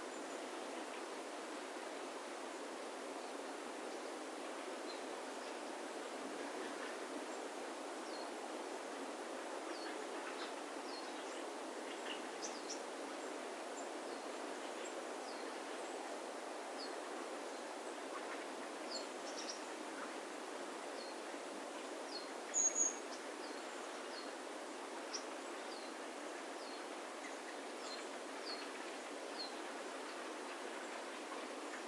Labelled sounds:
Fieldfare (Turdus pilaris)
- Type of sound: call